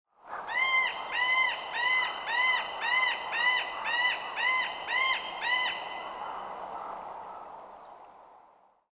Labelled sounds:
Middle Spotted Woodpecker (Dendrocoptes medius)
- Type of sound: song
- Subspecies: medius
- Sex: male
- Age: adult
- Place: Gmina Leszno (near Leszno), Powiat warszawski zachodni, mazowieckie, Poland
- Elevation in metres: 90
- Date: 2021-02-23 13:00